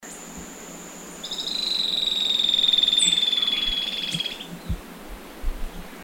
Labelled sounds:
Rufous-breasted Leaftosser (Sclerurus scansor)
- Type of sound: song
- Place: APA Capivari Monos, São Paulo, SP, Brazil
- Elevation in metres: 700
- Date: 2010-09-20 11:00